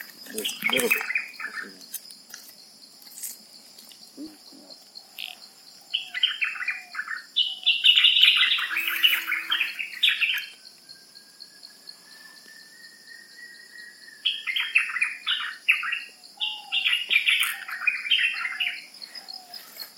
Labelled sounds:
White-browed Bulbul (Pycnonotus luteolus)
- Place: Jhargram (near Khas Jangal), West Medinipur, West Bengal, India
- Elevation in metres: 110
- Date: 2019-09-29 08:30